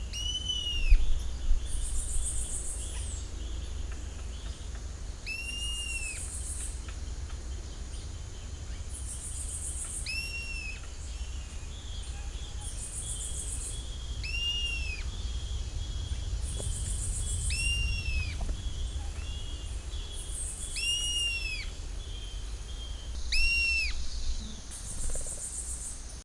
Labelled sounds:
Rusty-margined Flycatcher (Myiozetetes cayanensis)
- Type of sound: song, wing whirrs
- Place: San Francisco Nature Reserve, Torti, Panama
- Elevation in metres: 320
- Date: 2017-06-06 09:30